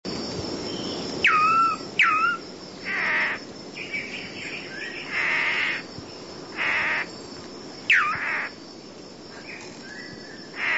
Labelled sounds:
Blue Manakin (Chiroxiphia caudata)
- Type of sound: call
- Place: Boraceia Biological Station, SP state, Brazil
- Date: 1993-08-05
- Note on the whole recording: Lekking sequence: males utter the throaty qua-a-a-a; males and females can give the chorreeo, cho-cho-cho calls; the display ends when the 'ringleader' male utters the sharp eek-eek-eek-eek